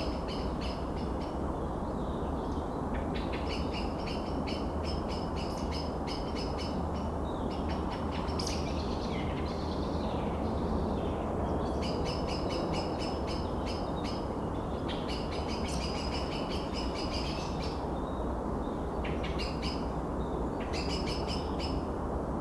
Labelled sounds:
Common Blackbird (Turdus merula)
- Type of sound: song